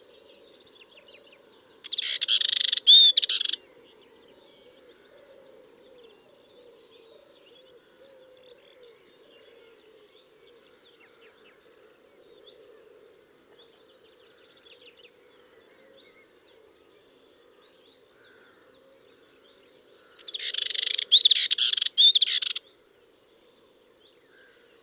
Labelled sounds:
Dartford Warbler (Curruca undata)
- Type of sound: song